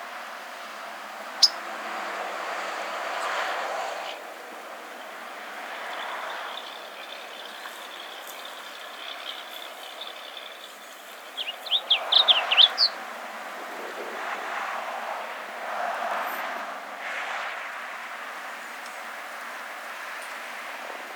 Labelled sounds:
Blue Grosbeak (Passerina caerulea)